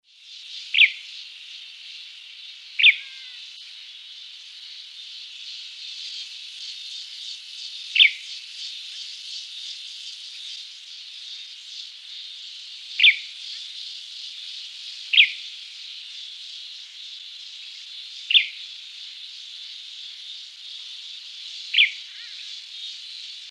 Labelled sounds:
Fawn-breasted Wren (Cantorchilus guarayanus)
- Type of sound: call
- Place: Kamba aka, Alto Paraguay, Paraguay
- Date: 2003-01-11